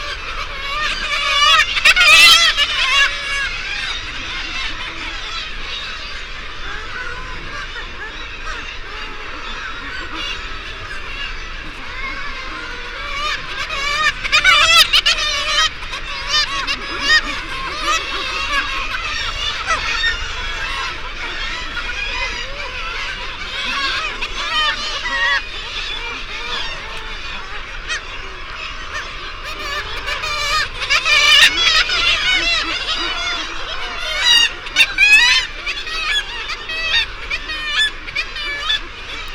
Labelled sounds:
Black-legged Kittiwake (Rissa tridactyla)